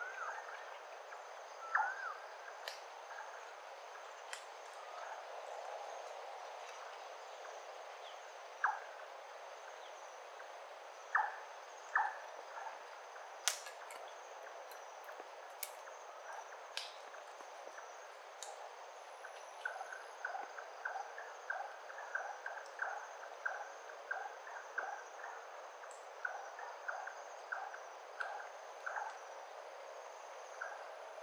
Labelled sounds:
Large-tailed Nightjar (Caprimulgus macrurus)
- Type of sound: song